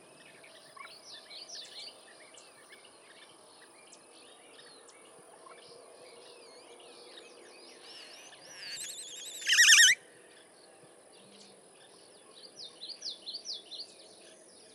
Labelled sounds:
Great-tailed Grackle (Quiscalus mexicanus)